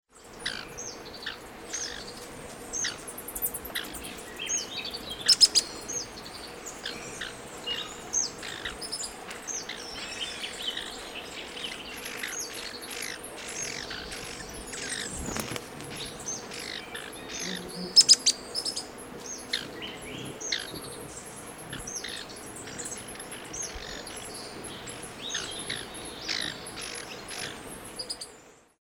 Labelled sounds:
Rufous-crowned Tody-Flycatcher (Poecilotriccus ruficeps)
- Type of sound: call
- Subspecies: ruficeps
- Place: Napo: 'Cabañas San Isidro', 1-2 km SW Cosanga, Ecuador
- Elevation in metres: 2050